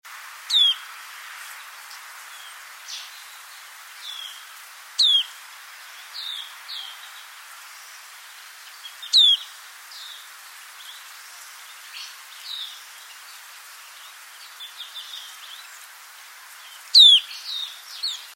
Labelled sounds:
Cape White-eye (Zosterops virens)
- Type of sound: call
- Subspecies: virens
- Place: Pigeon Valley, South Africa
- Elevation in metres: 100
- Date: 2010-07-08 7:17